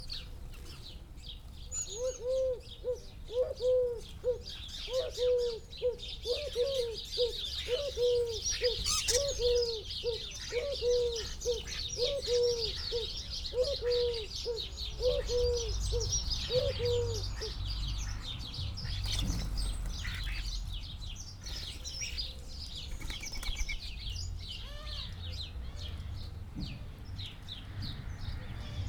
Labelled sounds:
Eurasian Collared Dove (Streptopelia decaocto)
- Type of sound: call, flight call
- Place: Ryedale District (near Helperthorpe), North Yorkshire, England, United Kingdom
- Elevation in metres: 80
- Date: 2019-03-17 08:28
- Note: Collared dove call ... not filtered ... lavalier mics clipped to bag ... background noise ... taken from extended recording